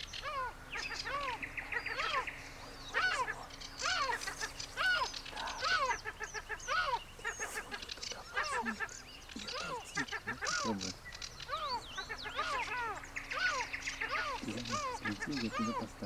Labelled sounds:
Caspian Gull (Larus cachinnans)